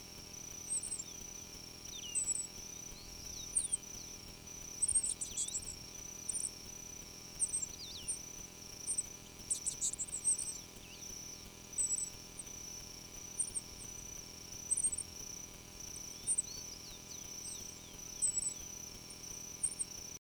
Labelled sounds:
Black-masked Finch (Coryphaspiza melanotis)